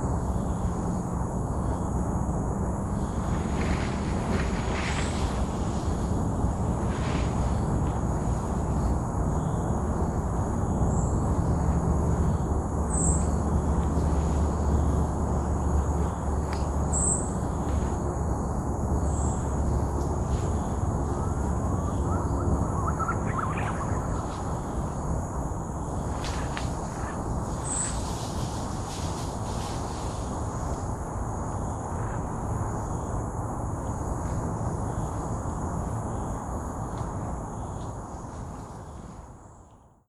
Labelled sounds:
Eyebrowed Thrush (Turdus obscurus)
- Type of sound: call